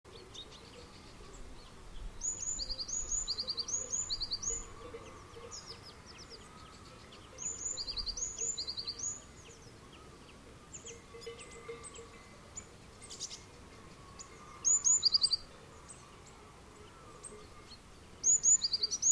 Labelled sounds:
Eurasian Blue Tit (Cyanistes caeruleus)
- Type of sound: call, song
- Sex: male
- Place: castillo de las guardas, sevilla, andalucía, Spain
- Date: 2014-10-03
- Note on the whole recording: Various birds. In a bird feeder. Mediterranean forest with Quercus Ilex, Olea Europaea and bush of Genista, Cytisus ant another species. Varios pájaros. En un comedero de pájaros. Bosque mediterráneo principalmente de encinas y olivos con matorral de retama, aulaga y otras especies